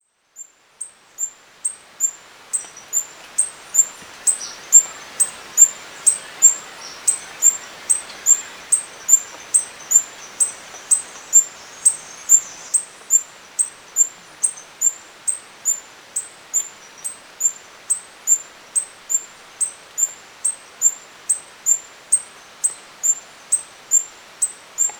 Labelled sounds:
Tawny-bellied Hermit (Phaethornis syrmatophorus)
- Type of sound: call
- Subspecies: syrmatophorus
- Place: Reserva Natural río Ñambí, Vereda el Barro, Altaquer, Barbacoas, Nariño., Colombia
- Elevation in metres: 1300
- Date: 2014-01-20 10:30
- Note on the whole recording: Another bird singing in a perifery of lek near to the "Cabaña". Distance: 5 m to mic. ID accurancy: 100%. Habitat: Low montane rain forest. Code: NAMBI _1354. TASCAM DR 100 MKII with Sennheiser ME 66